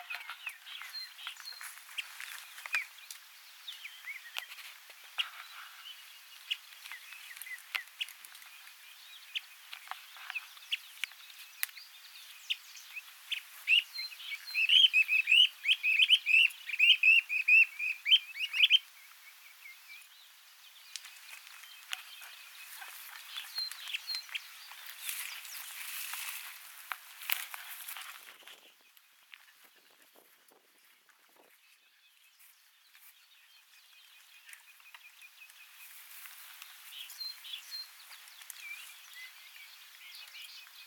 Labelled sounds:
Galapagos Flycatcher (Myiarchus magnirostris)